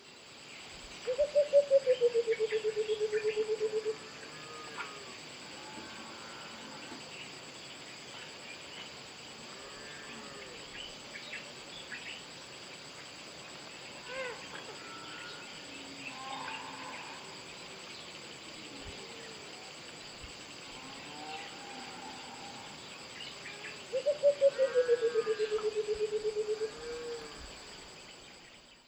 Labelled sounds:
Senegal Coucal (Centropus senegalensis)
- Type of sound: song
- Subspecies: senegalensis
- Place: Lodge de Lampsar, Dagana, Saint-Louis, Senegal
- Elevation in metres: 10
- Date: 2018-10-04 06:45